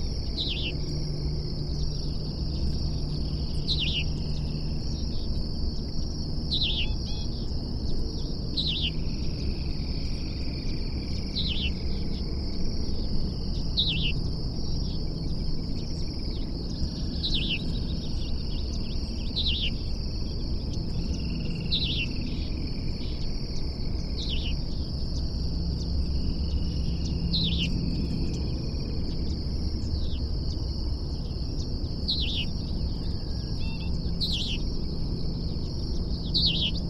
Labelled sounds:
Grey-crowned Yellowthroat (Geothlypis poliocephala)
- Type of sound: call